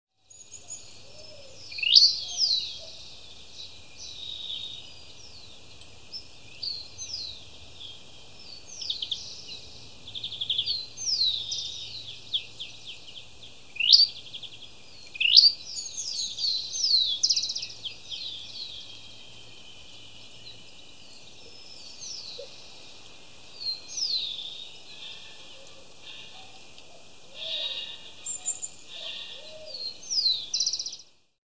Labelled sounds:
Scarlet Flycatcher (Pyrocephalus rubinus)
- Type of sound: song
- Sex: male
- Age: adult
- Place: El Marquesado, Colonia Chapadmalal, Partido de General Pueyrredón, Bs. As., Argentina (near El Marquesado), General Pueyrredón, Provincia de Buenos Aires, Argentina
- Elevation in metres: 10
- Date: 2022-11-08 09:00